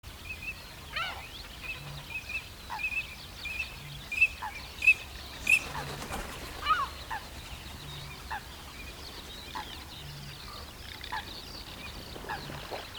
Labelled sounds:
Eurasian Teal (Anas crecca)
- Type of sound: call, flight call
- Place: Priyutnoye, Priyutnenskiy rayon, Respublika Kalmykiya, Russian Federation
- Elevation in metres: 20
- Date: 2017-04-14 05:00